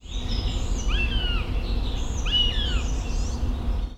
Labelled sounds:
Northern Goshawk (Accipiter gentilis)
- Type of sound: begging call
- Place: Frankfurt am Main, Darmstadt, Hessen, Germany
- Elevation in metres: 140
- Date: 2020-06-13 16:30